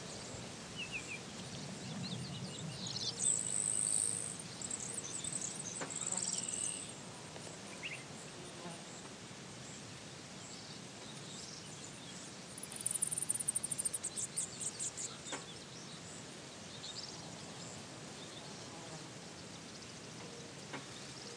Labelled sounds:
Grasshopper Sparrow (Ammodramus savannarum)
- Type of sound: song